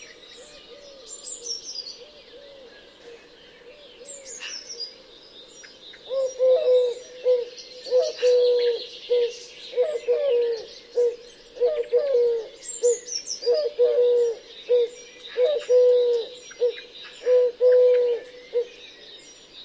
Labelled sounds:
Eurasian Collared Dove (Streptopelia decaocto)
- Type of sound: song